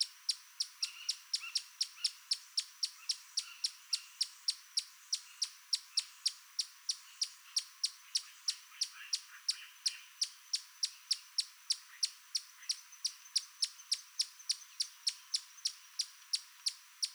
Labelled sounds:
Violet-capped Woodnymph (Thalurania glaucopis)
- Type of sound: song